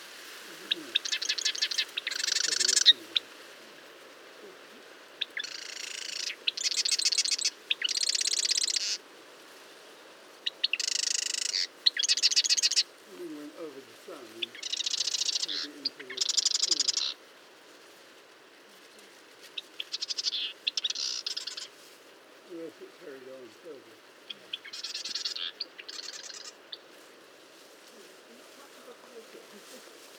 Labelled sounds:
Marsh Wren (Cistothorus palustris)
- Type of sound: song
- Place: Big Bar Lake, British Columbia, Canada
- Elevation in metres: 1100
- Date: 2019-04-28 15:30